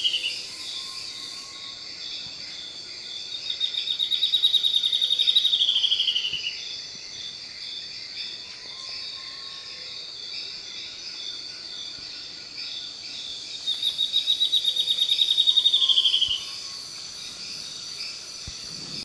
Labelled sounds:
Rufous-faced Antbird (Myrmelastes rufifacies)
- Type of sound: song